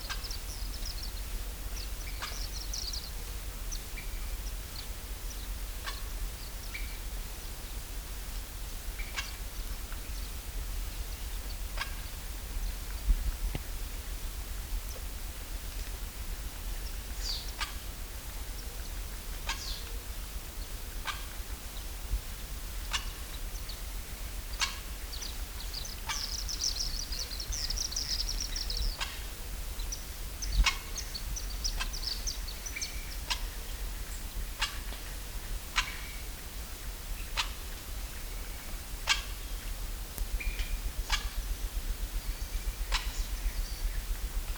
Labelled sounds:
Crested Oropendola (Psarocolius decumanus)
- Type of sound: call